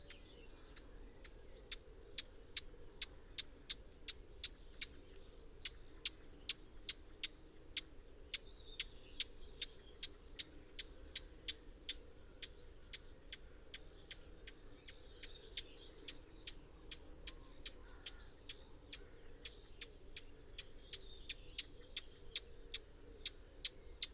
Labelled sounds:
Eurasian Blackcap (Sylvia atricapilla)
- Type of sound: call, song
- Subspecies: atricapilla
- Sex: male
- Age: adult
- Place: Ryedale District (near Helperthorpe), North Yorkshire, England, United Kingdom
- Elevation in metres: 80
- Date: 2022-05-06 06:08
- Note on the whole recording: Blackcap call ... song ... not edited ... background noise